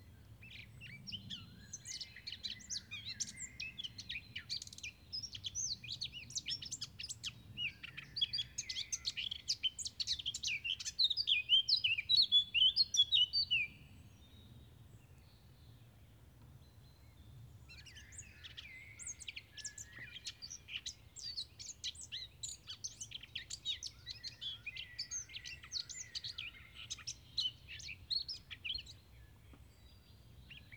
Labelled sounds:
Eurasian Blackcap (Sylvia atricapilla)